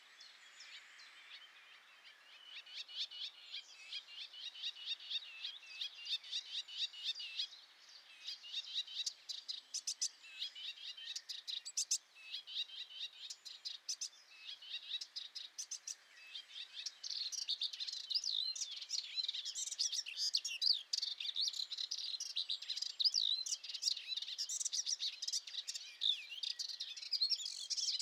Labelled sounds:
Melodious Warbler (Hippolais polyglotta)
- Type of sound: song
- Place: Arrondissement de Montbard (near Marcilly-et-Dracy), Côte-d'Or, Bourgogne-Franche-Comté, France
- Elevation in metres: 500
- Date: 2023-05-04 07:40